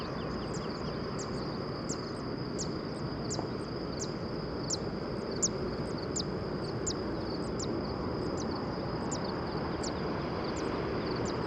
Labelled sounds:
Zitting Cisticola (Cisticola juncidis)
- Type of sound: song
- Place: Alsaruriyah, Sabya, Jazan Province, Saudi Arabia
- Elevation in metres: 30
- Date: 2024-02-27 07:30